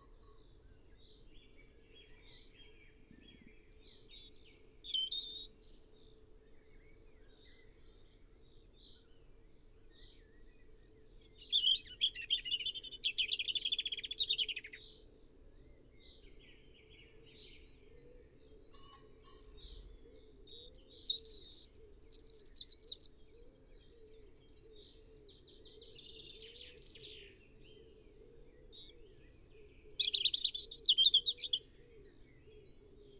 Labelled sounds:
European Robin (Erithacus rubecula)
- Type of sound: song